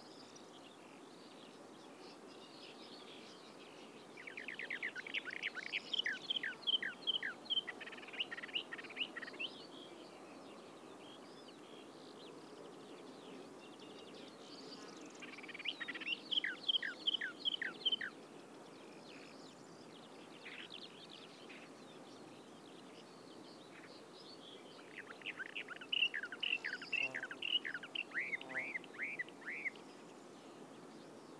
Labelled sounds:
Eastern Orphean Warbler (Curruca crassirostris)
- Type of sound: song